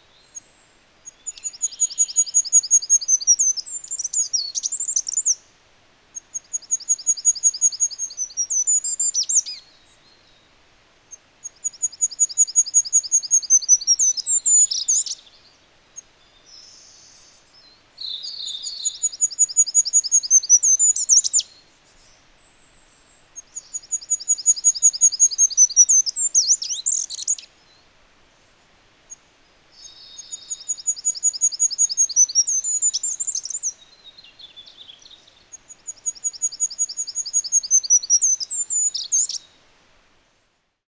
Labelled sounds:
Goldcrest (Regulus regulus)
- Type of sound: song